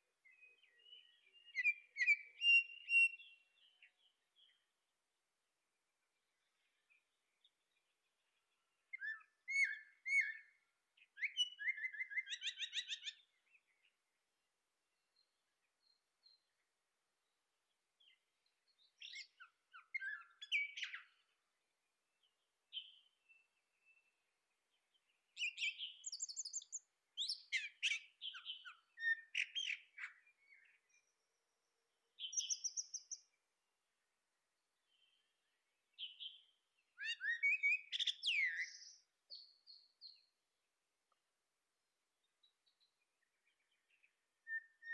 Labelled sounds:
Chinese Blackbird (Turdus mandarinus)
- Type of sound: song